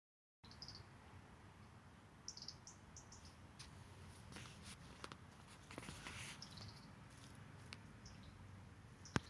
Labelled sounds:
European Robin (Erithacus rubecula)
- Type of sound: call
- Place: Università di Bologna. Orto Botanico ed Erbario ; Orto dei semplici (near Bologna), Città Metropolitana di Bologna, Emilia-Romagna, Italy
- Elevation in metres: 50
- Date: 2023-12-26 10:30